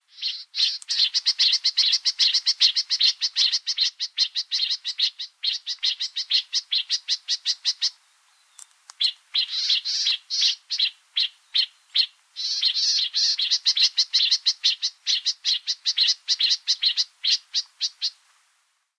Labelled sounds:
Yellow-breasted Apalis (Apalis flavida)
- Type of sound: call, duet
- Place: Farmer Field, Western District, Eastern Cape, South Africa
- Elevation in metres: 280
- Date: 2018-07-28 11:26
- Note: Two birds calling from scrubby bushy alongside a dry watercourse